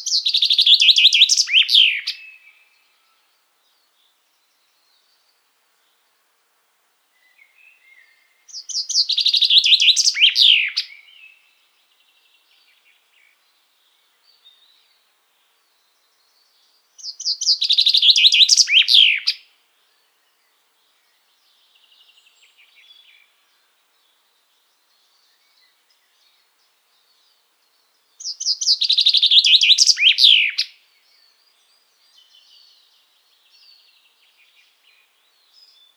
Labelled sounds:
Common Chaffinch (Fringilla coelebs)
- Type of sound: song